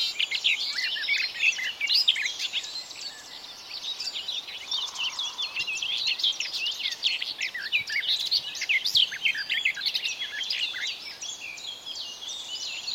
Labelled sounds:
Garden Warbler (Sylvia borin)
- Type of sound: song